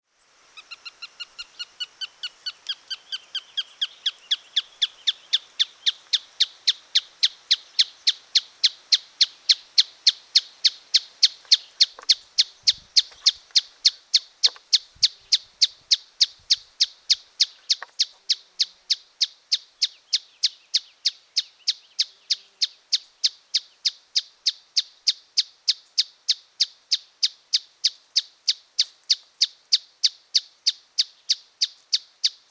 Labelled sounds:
Planalto Tapaculo (Scytalopus pachecoi)
- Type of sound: song
- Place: Bom Jardim da Serra, Bom Jardim da Serra, Santa Catarina, Brazil
- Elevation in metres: 1400
- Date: 2014-11-18 10:30